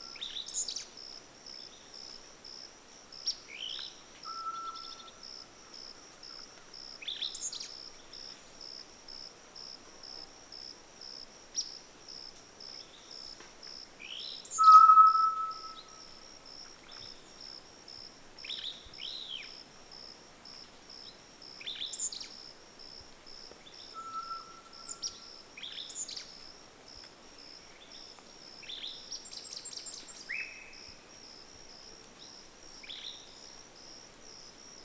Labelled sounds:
Thicket Tinamou (Crypturellus cinnamomeus)
- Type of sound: song